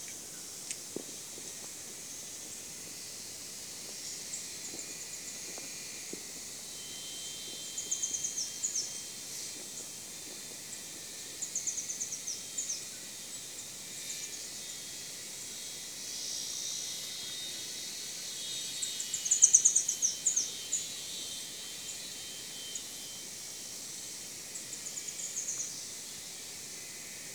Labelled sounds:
Rufous-headed Tanager (Hemithraupis ruficapilla)
- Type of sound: subsong